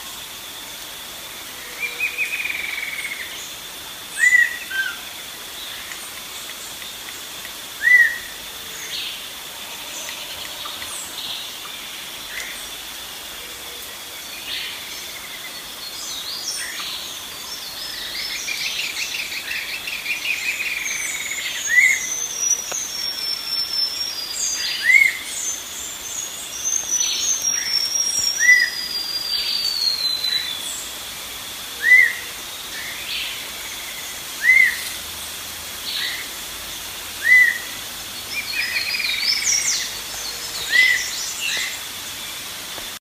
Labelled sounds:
Large-headed Flatbill (Ramphotrigon megacephalum)
- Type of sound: call